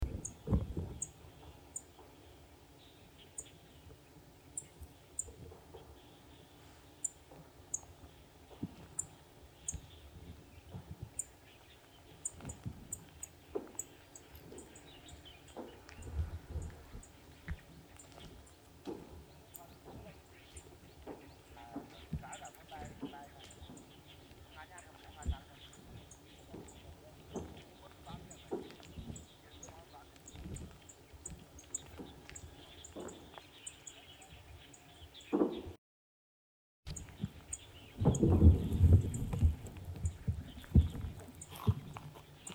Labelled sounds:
Yellow-throated Bunting (Emberiza elegans)
- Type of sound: call
- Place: Wuhan, Hubei, China
- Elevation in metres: 20
- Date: 2023-01-07 13:00